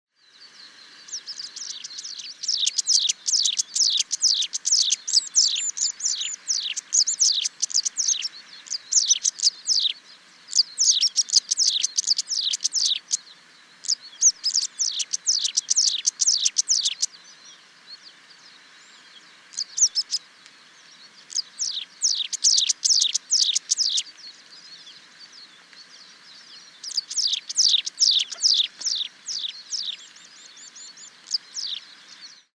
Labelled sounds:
Churring Cisticola (Cisticola njombe)
- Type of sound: song
- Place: Plains around Chelinda, Nyika NP, Malawi
- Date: 2017-12-11 05:00